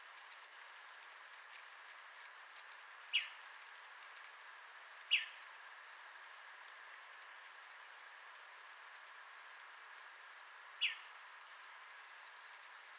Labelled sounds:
Western Bluebird (Sialia mexicana)
- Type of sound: song